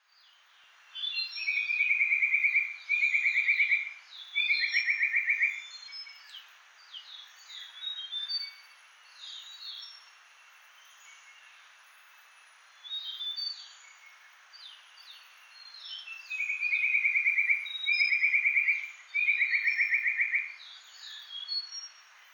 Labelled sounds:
Blyth's Paradise Flycatcher (Terpsiphone affinis)
- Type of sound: song
- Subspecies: indochinensis
- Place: Nam Kat Yorla Pa (waterfall road), Oudomxay, Laos
- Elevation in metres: 800
- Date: 2020-06-16 06:00
- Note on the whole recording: Male standard morph